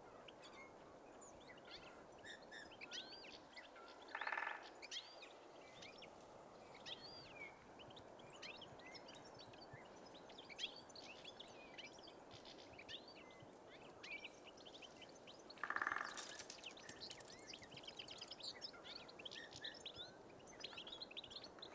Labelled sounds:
European Goldfinch (Carduelis carduelis)
- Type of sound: song